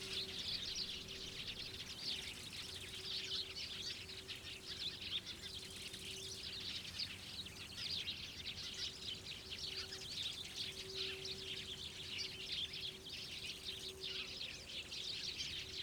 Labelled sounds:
Eurasian Tree Sparrow (Passer montanus)
- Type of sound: call